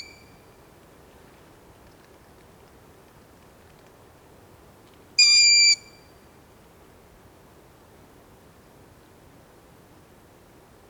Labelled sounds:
Long-eared Owl (Asio otus)
- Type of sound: begging call